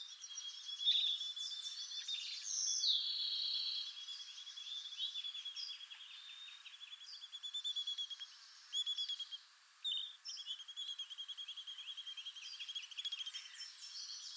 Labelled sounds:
Northern Beardless Tyrannulet (Camptostoma imberbe)